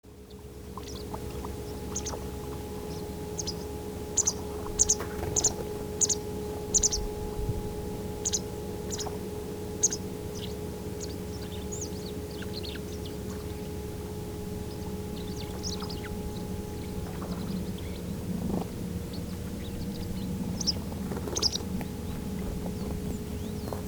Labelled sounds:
White Wagtail (Motacilla alba)
- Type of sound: call, flight call
- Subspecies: alba
- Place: Zvenigovsky District, Respublika Mariy El, Russian Federation
- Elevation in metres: 50
- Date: 2019-09-11 06:00